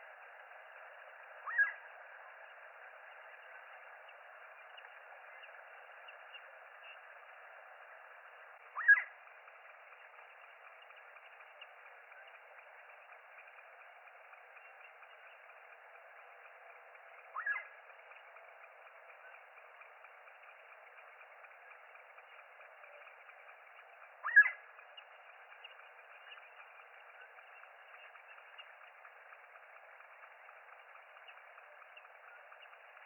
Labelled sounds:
Elegant Quail (Callipepla douglasii)
- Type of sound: song